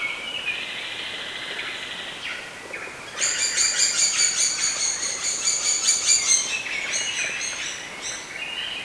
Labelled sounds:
Olive Woodpecker (Dendropicos griseocephalus)
- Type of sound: call
- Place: Suni camp, Chita Forest, southern Udzungwa Scarp, Tanzania
- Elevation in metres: 1502
- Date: 2019-07-22 06:48